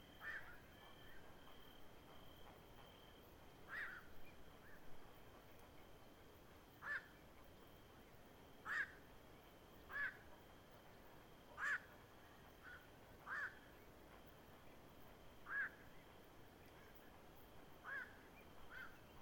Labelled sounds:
Black-crowned Night Heron (Nycticorax nycticorax)
- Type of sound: flight call
- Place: Montsià (near Sant Jaume d'Enveja), Tarragona, Catalunya, Spain
- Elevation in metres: 0
- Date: 2020-09-19 20:00